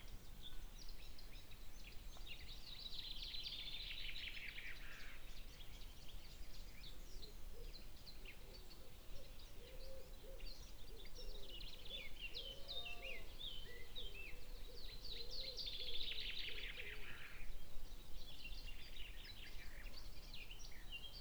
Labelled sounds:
Common Chaffinch (Fringilla coelebs)